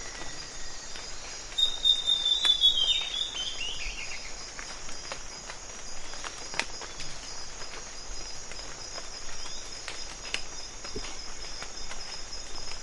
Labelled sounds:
Southern Chestnut-tailed Antbird (Sciaphylax hemimelaena)